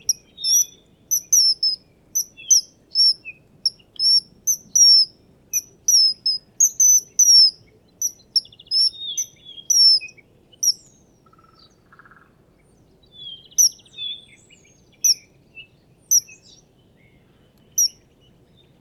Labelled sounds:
Common Kingfisher (Alcedo atthis)